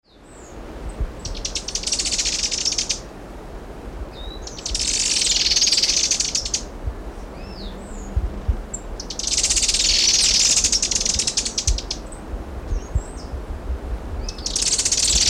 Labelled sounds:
Superciliaried Hemispingus (Thlypopsis superciliaris)
- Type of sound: duet
- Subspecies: maculifrons
- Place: Azuay: Río Mazan, Ecuador
- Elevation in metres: 3200
- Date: 1995-02-15